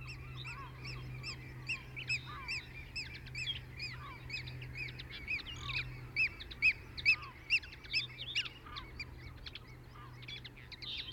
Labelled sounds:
Common Linnet (Linaria cannabina)